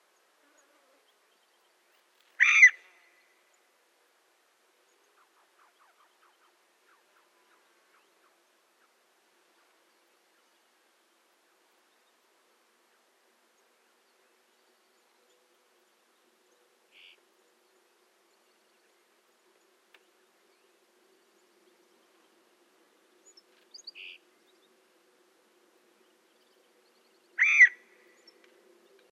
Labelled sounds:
Scaled Quail (Callipepla squamata)